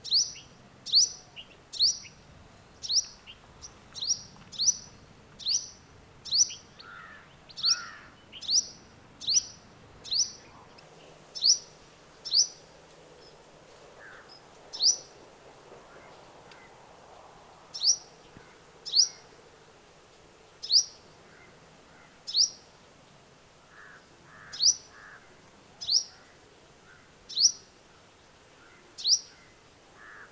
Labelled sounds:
Purple Sunbird (Cinnyris asiaticus)
- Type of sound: song